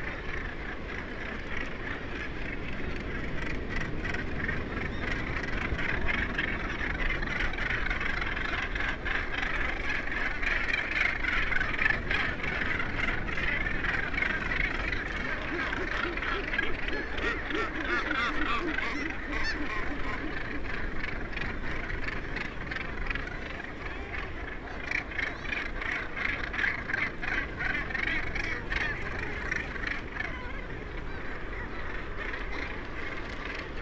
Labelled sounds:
Northern Gannet (Morus bassanus)